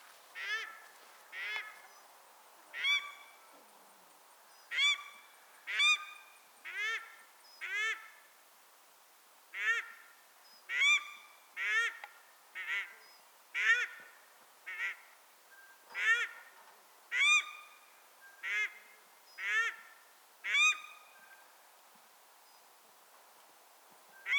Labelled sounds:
Paradise Shelduck (Tadorna variegata)
- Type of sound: call
- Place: Mount Cargill, Dunedin City, Otago, New Zealand
- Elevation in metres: 273
- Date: 2017-03-21 09:00
- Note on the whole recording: Male (lower pitch) and Female (higher pitch) checking out paddock - they (or their offspring) return each year